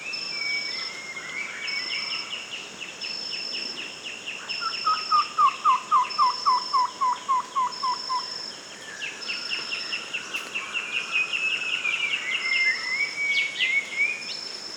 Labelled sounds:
White-crowned Shama (Copsychus stricklandii)
- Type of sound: song